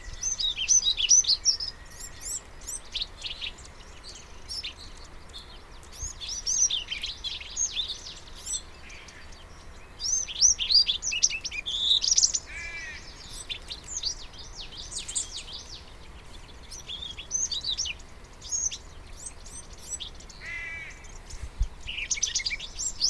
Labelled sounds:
Bewick's Wren (Thryomanes bewickii)